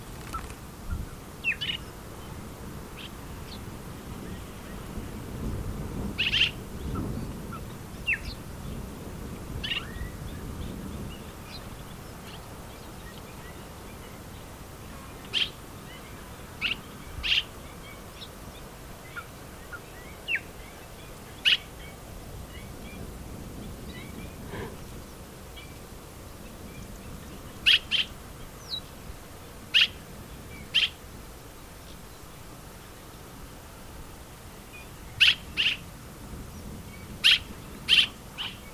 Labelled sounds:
Greater Striped Swallow (Cecropis cucullata)
- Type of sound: call
- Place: Grahamstown, Western District, Eastern Cape, South Africa
- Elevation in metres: 600
- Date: 2016-02-14 09:00
- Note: A pair of birds calling from a wire fence in the morning before flying off